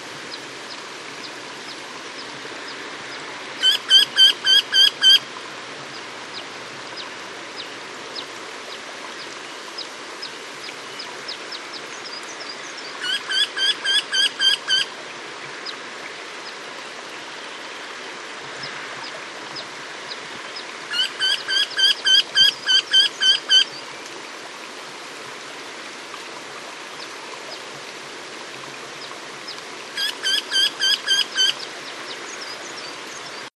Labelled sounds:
Red-throated Wryneck (Jynx ruficollis)
- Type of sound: song